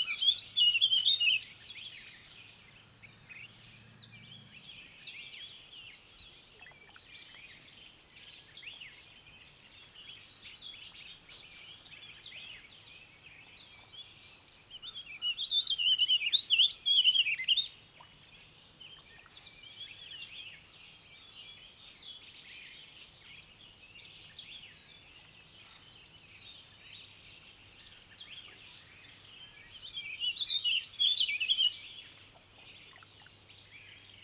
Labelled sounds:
Warbling Vireo (Vireo gilvus)
- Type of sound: song